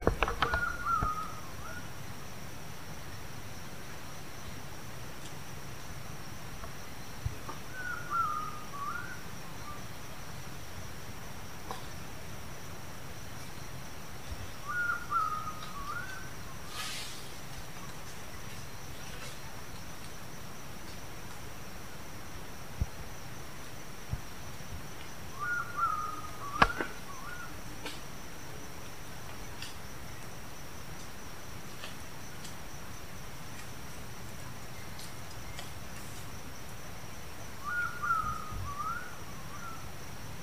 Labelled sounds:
Oriental Bay Owl (Phodilus badius)
- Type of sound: song
- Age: adult
- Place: Garbhanga Reserve Forest, Guwahati, Kamrup, Assam, India
- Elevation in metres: 180
- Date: 2021-03-05 21:00
- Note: This may be the first sound recording of oriental bay owl uploaded from Garbhanga Reserve Forest. it was using mostly 4 notes call unlike 6 notes heard in dehing patkai rainforest of Assam. habitat was moist dense habitat with mixed bamboo and shooty root